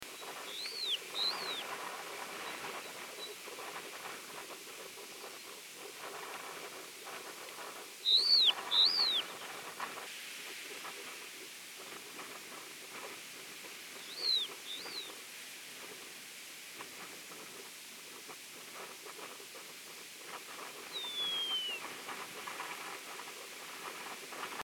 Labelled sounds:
Eastern Long-billed Lark (Certhilauda semitorquata)
- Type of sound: song
- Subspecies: semitorquata
- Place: East of Wakkerstroom, eMadlangeni Local Municipality, Amajuba, KwaZulu-Natal, South Africa
- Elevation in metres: 2000
- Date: 2019-11-03 08:04